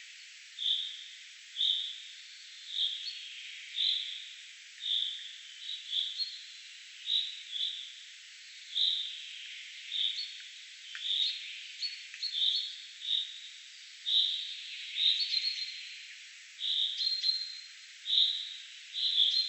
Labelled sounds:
Common Chaffinch (Fringilla coelebs)